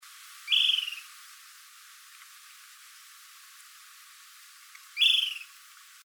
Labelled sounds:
Short-crested Flycatcher (Myiarchus ferox)
- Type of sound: song
- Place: Finca San Jorge, Morelia/Caquetá, Colombia
- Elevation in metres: 240
- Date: 2021-04-13 11:30